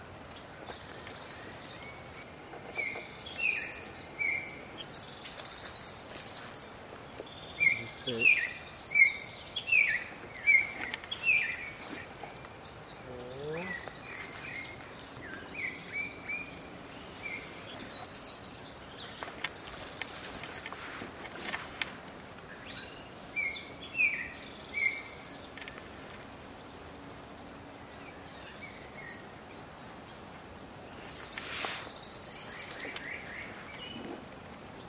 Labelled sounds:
Southern Bristle Tyrant (Pogonotriccus eximius)
- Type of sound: song
- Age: adult
- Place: PN Iguacu, Parana state, Brazil
- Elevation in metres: 220
- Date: 2023-11-21 7:28
- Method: in the hand